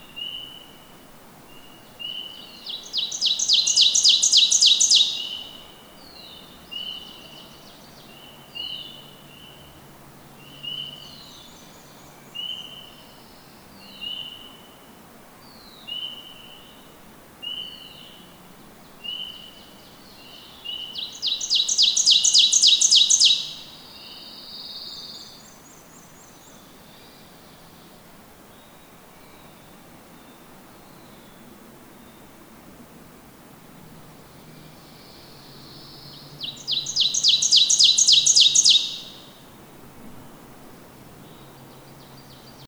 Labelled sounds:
Ovenbird (Seiurus aurocapilla)
- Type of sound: song